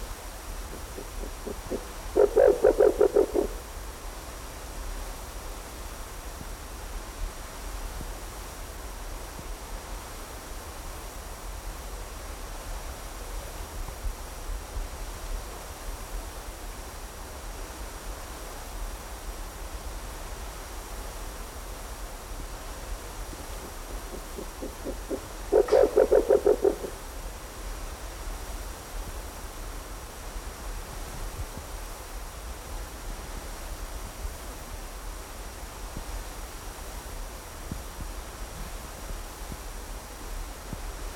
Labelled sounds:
Rusty-barred Owl (Strix hylophila)